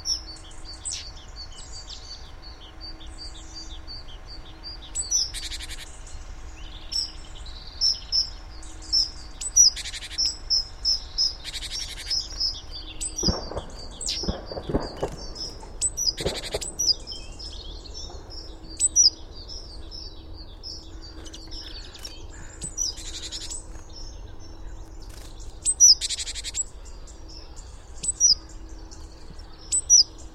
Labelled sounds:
Great Tit (Parus major)